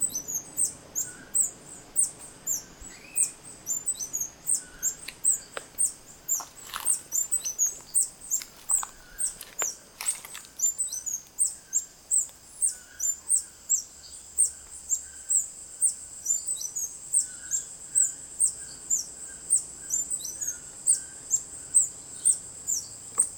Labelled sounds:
Stripe-throated Hermit (Phaethornis striigularis)
- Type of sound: song